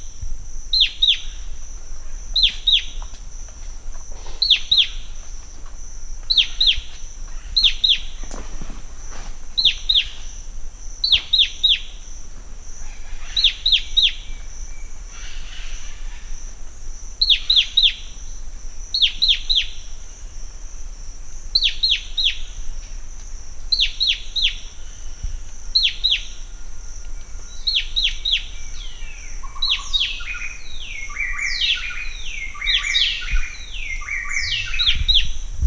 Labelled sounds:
Dot-winged Antwren (Microrhopias quixensis)
- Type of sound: call